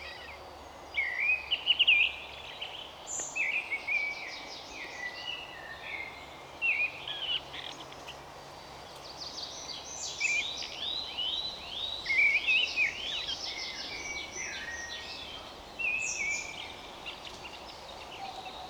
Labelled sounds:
Mistle Thrush (Turdus viscivorus)
- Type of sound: song